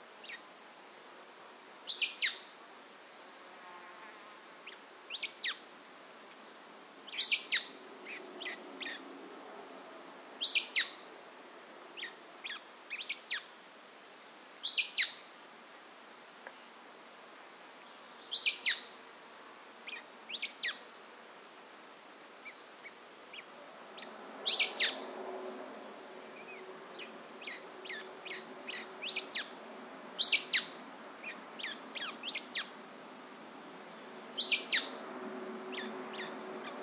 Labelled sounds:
Sulphur-bellied Flycatcher (Myiodynastes luteiventris)
- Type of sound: call